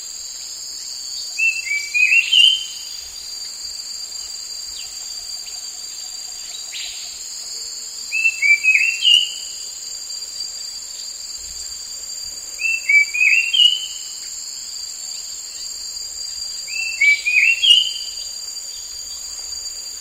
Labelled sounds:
White-chested Babbler (Pellorneum rostratum)
- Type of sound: song
- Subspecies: rostratum
- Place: Panti Bird Sanctuary, Johor, Malaysia
- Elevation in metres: 30
- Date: 2014-07-19 09:30